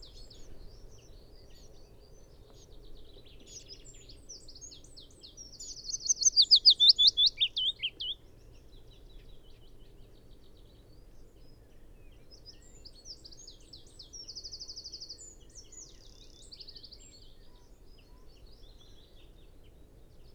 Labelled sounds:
Willow Warbler (Phylloscopus trochilus)
- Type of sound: call, song
- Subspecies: trochilus
- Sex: male
- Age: adult
- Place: Ryedale District, (near West Lutton), North Yorkshire, England, United Kingdom
- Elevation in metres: 100
- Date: 2022-04-21 07:10
- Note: Willow warbler call ... song ... not edited ... background noise